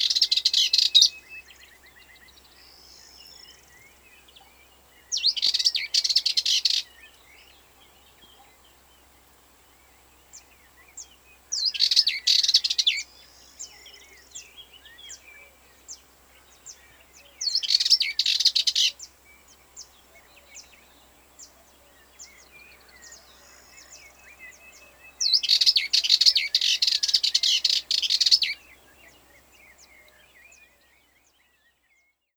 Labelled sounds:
Sardinian Warbler (Curruca melanocephala)
- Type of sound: song